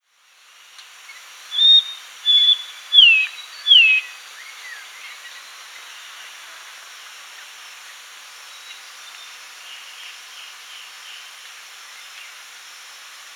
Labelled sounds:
Black-winged Cuckooshrike (Lalage melaschistos)
- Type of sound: song
- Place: Huay Laeng Royal Project, Wiang Kaen District, Chiang Rai, Thailand
- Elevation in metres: 950
- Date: 2023-05-21 09:15
- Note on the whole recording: Atop a lone tree amid hillsides cleared for corn